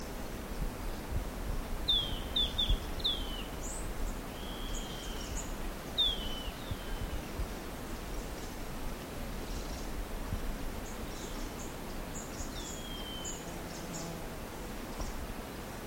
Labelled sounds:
Golden-faced Tyrannulet (Zimmerius chrysops)
- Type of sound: song
- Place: Soatá, Alto Onzaga, Santander, Colombia
- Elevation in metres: 2500
- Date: 2005-10-02 8:40